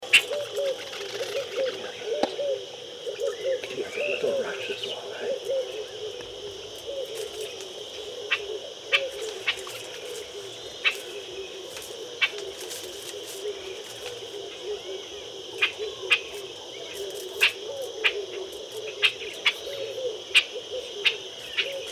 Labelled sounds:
Lesser Swamp Warbler (Acrocephalus gracilirostris)
- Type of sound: call
- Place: Zvimba, Mashonaland West Province, Zimbabwe
- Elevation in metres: 1200
- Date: 2018-06-02 09:30